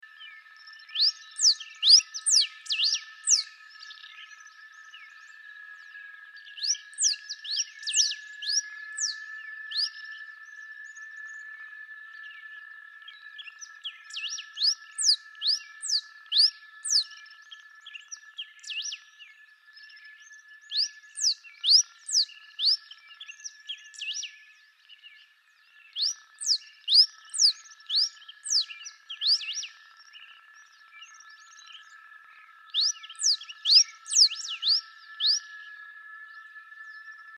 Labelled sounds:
Blue-and-yellow Tanager (Rauenia bonariensis)
- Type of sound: dawn song
- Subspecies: composita
- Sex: male
- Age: adult
- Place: Reserva Paraba Frente Roja (Armonia), Departamento de Cochabamba, Bolivia
- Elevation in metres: 1500
- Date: 2021-11-21 05:15
- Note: different from any recorded before; not seen